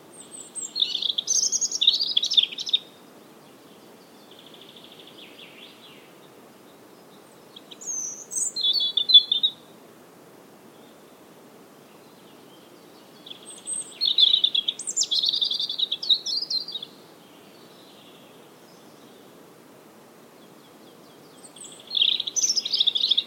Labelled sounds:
European Robin (Erithacus rubecula)
- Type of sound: song